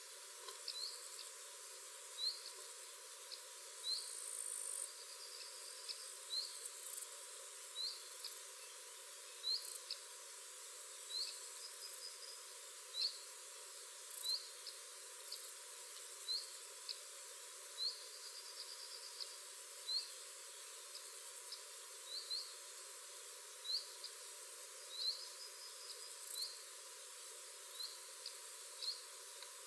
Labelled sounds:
Common Chiffchaff (Phylloscopus collybita)
- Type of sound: call